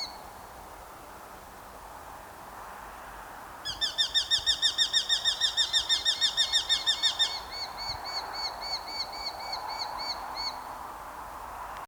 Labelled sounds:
Eurasian Hobby (Falco subbuteo)
- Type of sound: call